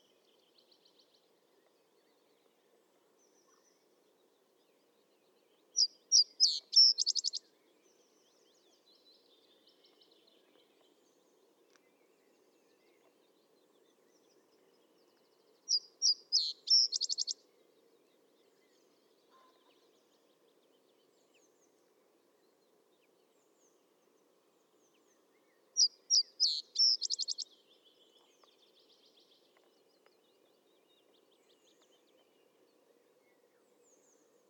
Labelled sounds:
Common Reed Bunting (Emberiza schoeniclus)
- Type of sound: song